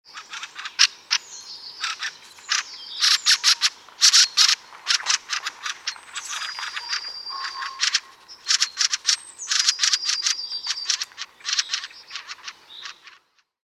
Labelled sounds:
Fieldfare (Turdus pilaris)
- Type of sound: call, flight call
- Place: Złotoryja (near Kopacz), Powiat złotoryjski, Dolnośląskie, Poland
- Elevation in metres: 180
- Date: 2022-04-16 16:00